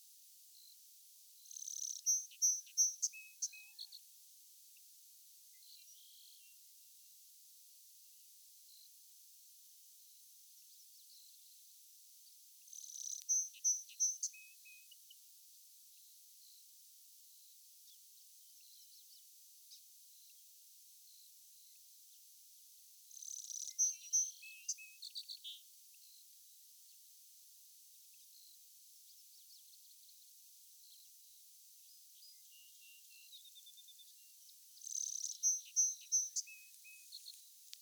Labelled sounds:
Song Sparrow (Melospiza melodia)
- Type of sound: song
- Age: adult
- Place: Erongarícuaro, Michoacán, Mexico
- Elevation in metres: 2000
- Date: 2020-07-11 07:30